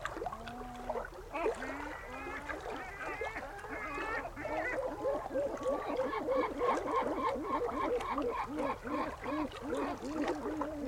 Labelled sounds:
Great Black-backed Gull (Larus marinus)
- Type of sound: song